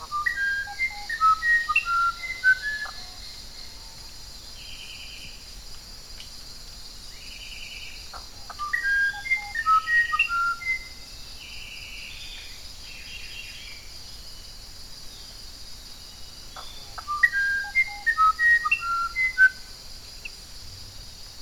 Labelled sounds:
Musician Wren (Cyphorhinus arada)
- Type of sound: song